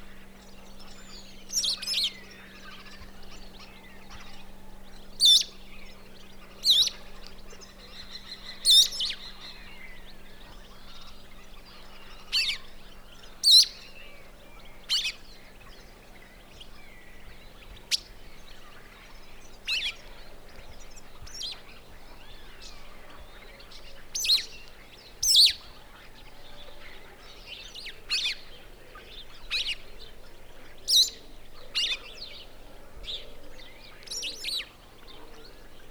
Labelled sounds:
Rock Sparrow (Petronia petronia)
- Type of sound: call